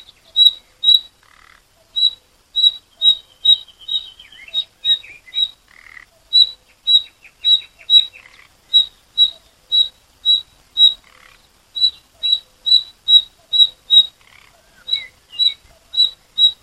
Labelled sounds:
Common Nightingale (Luscinia megarhynchos)
- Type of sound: call